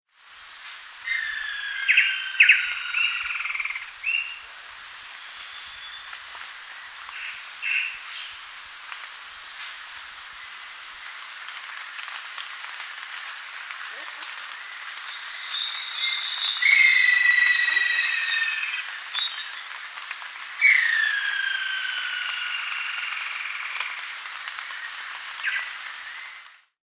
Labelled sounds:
Zimmer's Woodcreeper (Dendroplex kienerii)
- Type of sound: song
- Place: R’o Yanayacu area near Muyuna lodge, Loreto, Peru
- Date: 2010-08-02 7:30